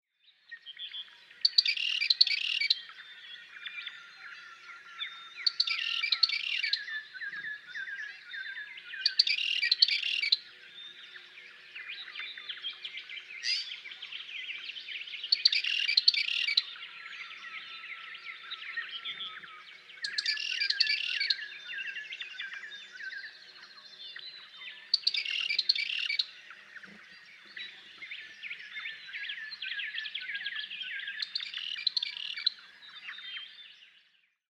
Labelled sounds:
Red-capped Robin (Petroica goodenovii)
- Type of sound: song
- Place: Nombinnie Nature Reserve, New South Wales, Australia
- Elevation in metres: 160
- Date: 2021-10-08 06:30